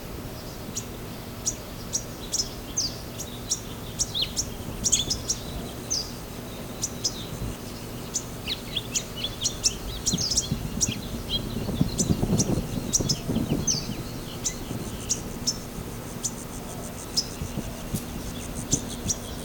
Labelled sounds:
Lucy's Warbler (Leiothlypis luciae)
- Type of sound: begging call, call
- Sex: female, male
- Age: adult, juvenile
- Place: Loma de las Brisas, Pima County, Arizona, United States
- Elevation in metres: 850
- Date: 2020-07-05 09:00
- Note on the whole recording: Normalized. Family group vocalizing while feeding in, mature velvet mesquite. Male ID'd by rufous in cap and upper base of retrices. Others were female/immature type plumage. All actively foraging but one individual seen being fed